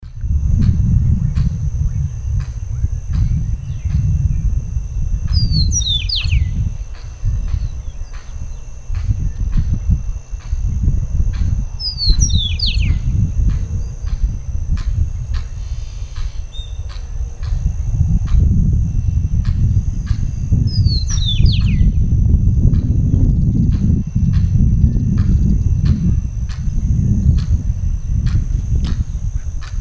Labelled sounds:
Eastern Meadowlark (Sturnella magna)
- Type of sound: song
- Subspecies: alticola
- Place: Zamorano Univ. campus, Acuaculture section, San Antonio de Oriente, Francisco Morazan, Honduras
- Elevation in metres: 750
- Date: 2014-07-20 17:30